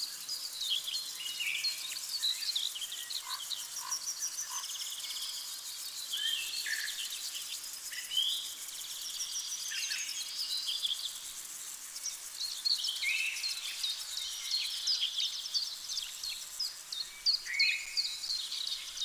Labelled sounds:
Song Thrush (Turdus philomelos)
- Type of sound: song